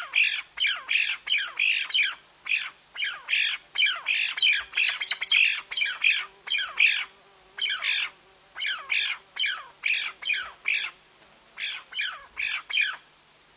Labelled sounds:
Szechenyi's Monal-Partridge (Tetraophasis szechenyii)
- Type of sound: song